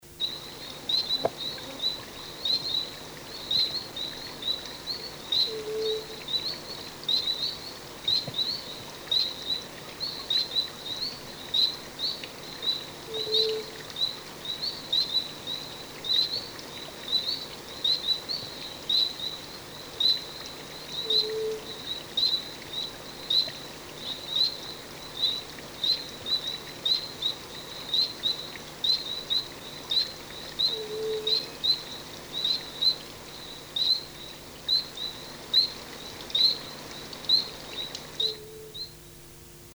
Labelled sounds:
White-tipped Dove (Leptotila verreauxi)
- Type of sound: song
- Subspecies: decolor
- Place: W Balsas, Cajamarca, Peru
- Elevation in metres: 1650
- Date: 1983-09-12
- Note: Frogs